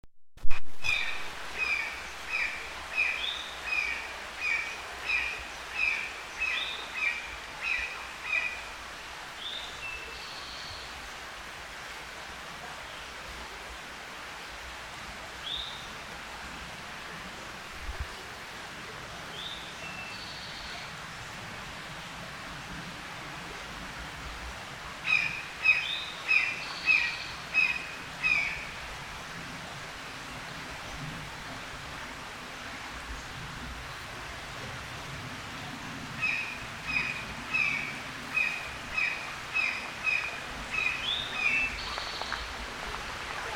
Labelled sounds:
Red-shouldered Hawk (Buteo lineatus)
- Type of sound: call
- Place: Bolton Notch State Park, Tolland County, Connecticut, United States
- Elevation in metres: 200
- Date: 2022-06-08 05:30